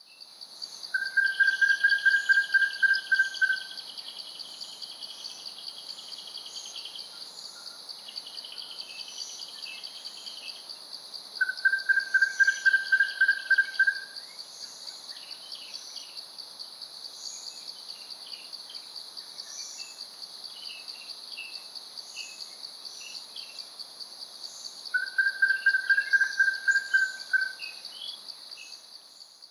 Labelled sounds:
Greater Racket-tailed Drongo (Dicrurus paradiseus)
- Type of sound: song
- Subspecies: paradiseus
- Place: Don Khon, Champasak, Laos
- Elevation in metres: 80
- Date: 2020-10-07 06:30
- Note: Same bird as XC595619